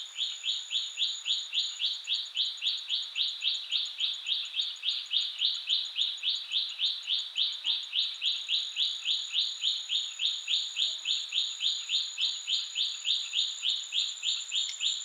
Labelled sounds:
Little Spiderhunter (Arachnothera longirostra)
- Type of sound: song